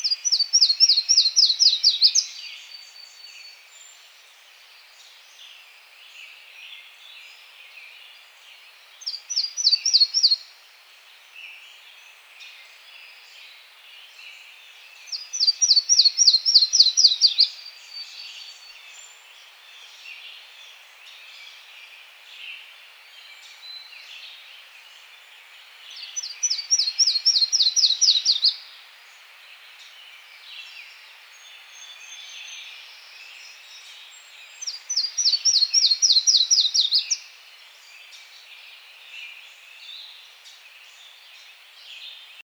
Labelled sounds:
Yellow-throated Warbler (Setophaga dominica)
- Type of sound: song